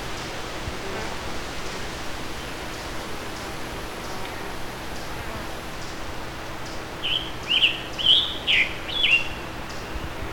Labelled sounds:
Scarlet Tanager (Piranga olivacea)
- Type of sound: song